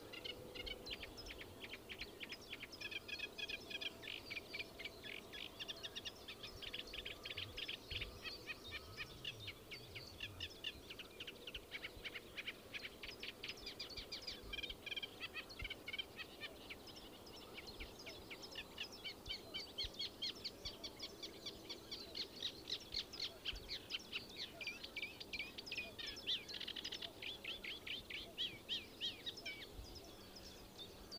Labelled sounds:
Eurasian Reed Warbler (Acrocephalus scirpaceus)
- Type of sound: song